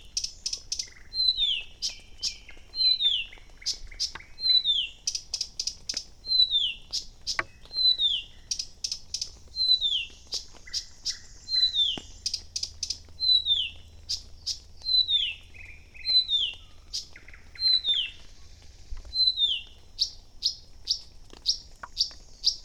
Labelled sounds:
Blyth's Reed Warbler (Acrocephalus dumetorum)
- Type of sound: song